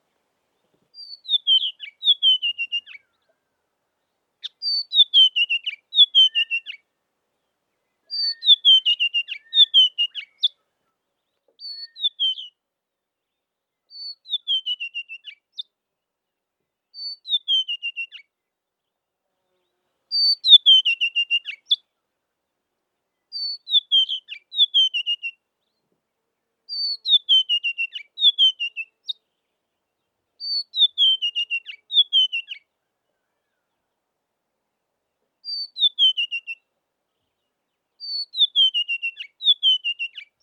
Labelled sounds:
White-browed Scrub Robin (Cercotrichas leucophrys)
- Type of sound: song
- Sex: male
- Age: adult
- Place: Makana Local Municipality (near Kings Heights), Western District, Eastern Cape, South Africa
- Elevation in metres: 300
- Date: 2021-10-10 10:00
- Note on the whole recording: Bird singing from a low tree on the roadside on a warm, calm morning in springtime